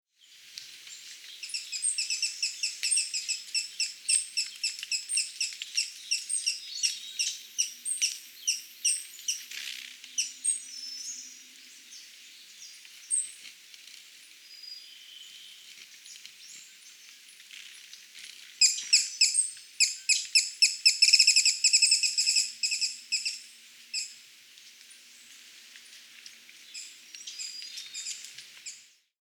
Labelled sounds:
Grey-tailed Mountaingem (Lampornis cinereicauda)
- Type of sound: call
- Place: Mirador de Quetzales, km70 Cerro de la Muerte, San José, Costa Rica
- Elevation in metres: 2750
- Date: 2010-03-17 17:30